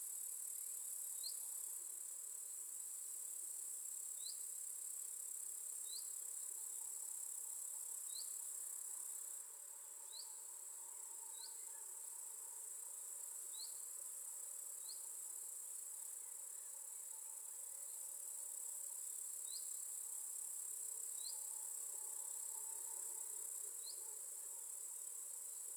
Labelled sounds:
Common Chiffchaff (Phylloscopus collybita)
- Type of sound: call